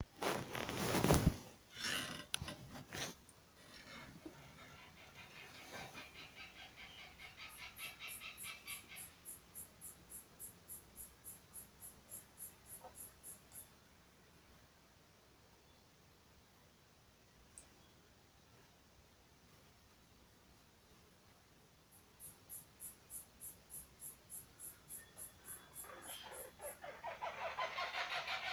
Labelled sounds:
Channel-billed Cuckoo (Scythrops novaehollandiae)
- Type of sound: call, flight call, song, cicadas
- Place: Faulconbridge, Blue Mountains City Council, New South Wales, Australia
- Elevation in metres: 480
- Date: 2018-11-21 09:26